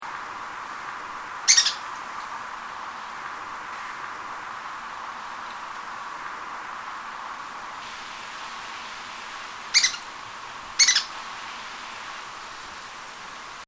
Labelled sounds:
Stub-tailed Spadebill (Platyrinchus cancrominus)
- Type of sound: song
- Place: Quintana Roo, Mexico
- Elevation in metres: 10
- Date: 2012-12-24 08:00